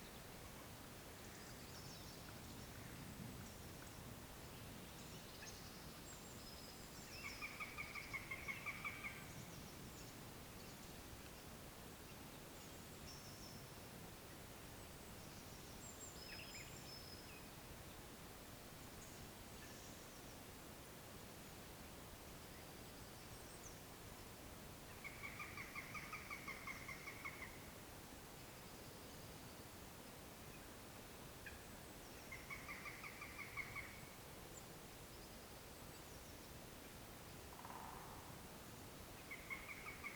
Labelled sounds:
Eurasian Jay (Garrulus glandarius)